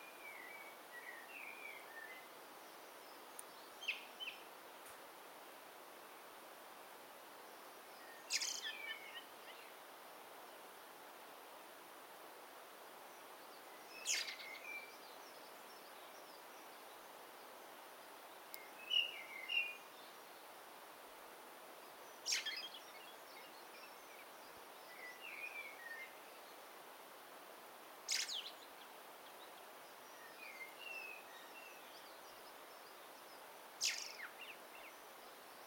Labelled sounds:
Ring Ouzel (Turdus torquatus)
- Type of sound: song